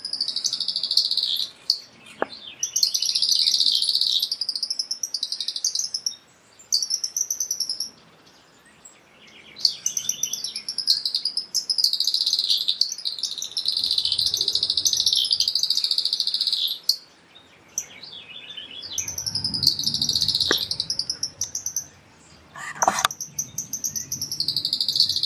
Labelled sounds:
Fork-tailed Flycatcher (Tyrannus savana)
- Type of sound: song